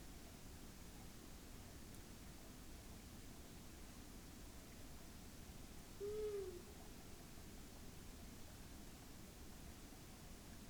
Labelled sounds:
Long-eared Owl (Asio otus)